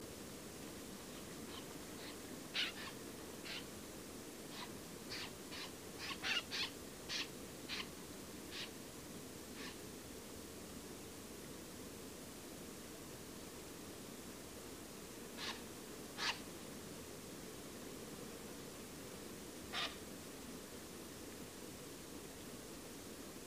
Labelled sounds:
Common Snipe (Gallinago gallinago)
- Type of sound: call
- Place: St Mary's, Isles of Scilly, England, United Kingdom
- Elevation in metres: 10
- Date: 2017-10-09 01:00